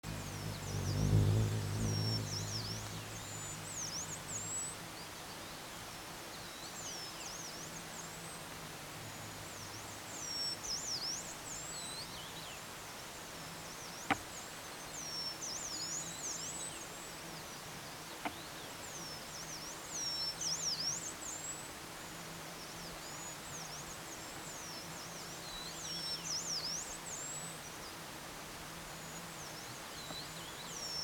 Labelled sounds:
Yellow-browed Warbler (Phylloscopus inornatus)
- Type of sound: song
- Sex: male
- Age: adult
- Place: Momskiy Natsional'nyy Ulus, Sakha Republic, Russian Federation
- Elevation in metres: 440
- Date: 2021-06-14 15:00